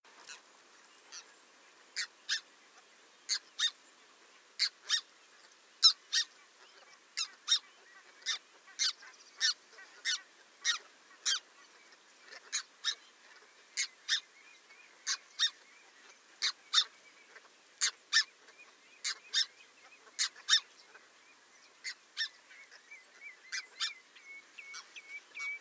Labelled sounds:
Red-breasted Goose (Branta ruficollis)
- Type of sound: call
- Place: Buren, Ameland, Friesland, Netherlands
- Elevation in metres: 0
- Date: 2021-04-16 12:09